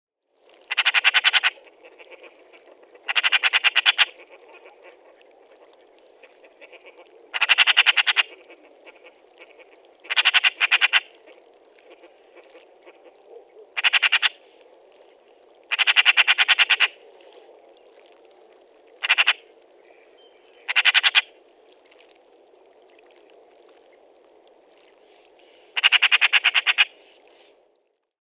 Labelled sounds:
Eurasian Magpie (Pica pica)
- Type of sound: call
- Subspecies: pica
- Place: Gmina Serock (near Serock), Powiat legionowski, Mazowieckie, Poland
- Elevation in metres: 110
- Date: 2021-02-05 08:00